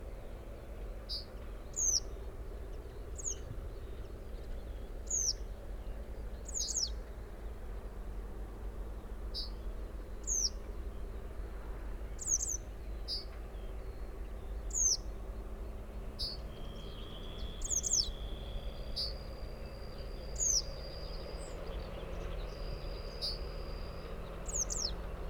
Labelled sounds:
Western Yellow Wagtail (Motacilla flava)
- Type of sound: call
- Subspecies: flavissima
- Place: Ryedale District (near Helperthorpe), North Yorkshire, England, United Kingdom
- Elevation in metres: 90
- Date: 2018-05-05 07:38